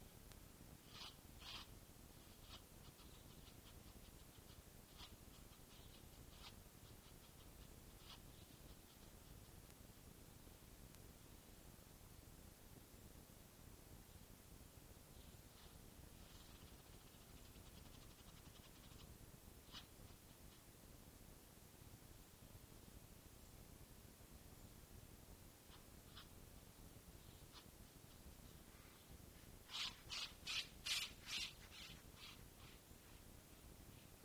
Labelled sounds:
Egyptian Goose (Alopochen aegyptiaca)
- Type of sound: call, song
- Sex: male
- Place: Lake Chelekleka, Ethiopia
- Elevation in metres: 1900
- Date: 2013-08-06 18:00